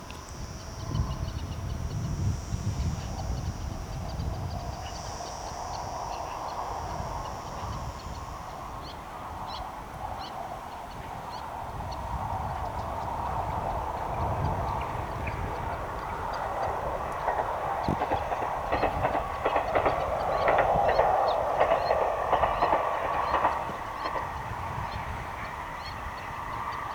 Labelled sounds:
Little Tern (Sternula albifrons)
- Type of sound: alarm call
- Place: Salinas da Ribeira do Almargem, Tavira, Faro, Portugal
- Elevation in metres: 0
- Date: 2020-08-01 09:31